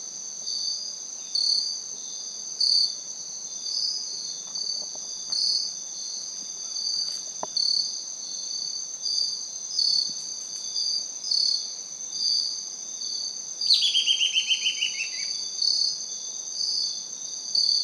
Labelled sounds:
Lesser Woodcreeper (Xiphorhynchus fuscus)
- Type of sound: song